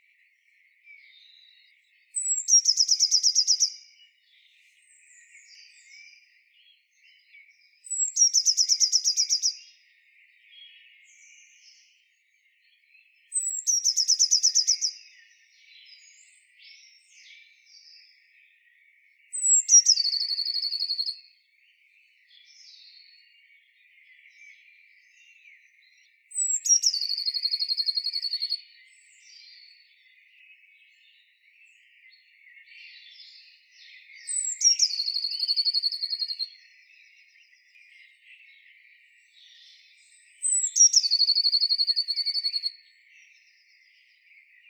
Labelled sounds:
Eurasian Blue Tit (Cyanistes caeruleus)
- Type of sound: song